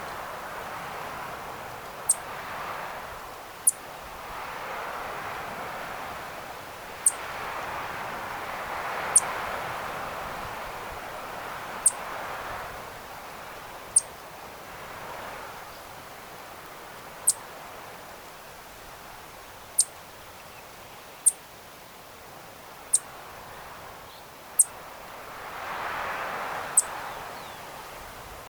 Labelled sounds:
Grassland Yellow Finch (Sicalis luteola)
- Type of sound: call